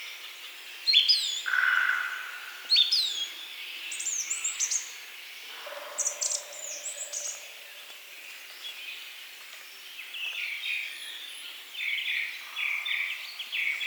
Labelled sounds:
Great Spotted Woodpecker (Dendrocopos major)